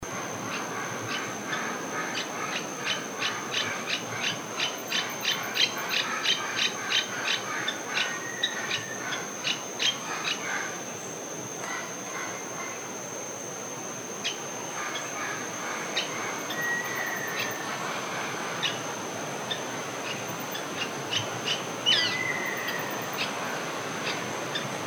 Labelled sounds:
Ochre-bellied Flycatcher (Mionectes oleagineus)
- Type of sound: call
- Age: adult
- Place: Pantiacolla Lodge, Madre de Dios, Peru
- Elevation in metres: 420
- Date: 2019-09-28 07:44